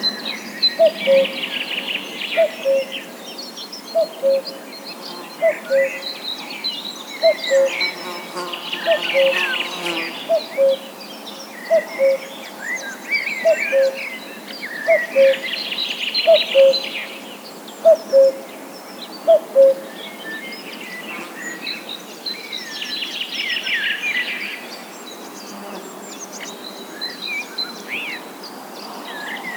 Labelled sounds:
Common Cuckoo (Cuculus canorus)
- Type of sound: song